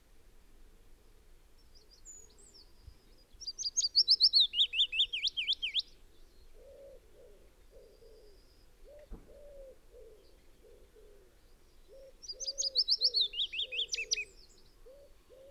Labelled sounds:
Willow Warbler (Phylloscopus trochilus)
- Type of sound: song